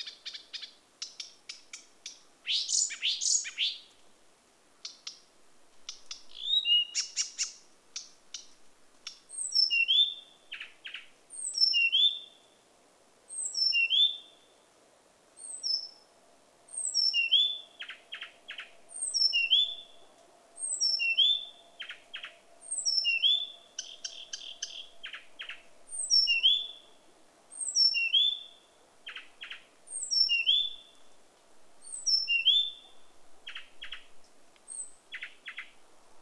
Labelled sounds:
Blyth's Reed Warbler (Acrocephalus dumetorum)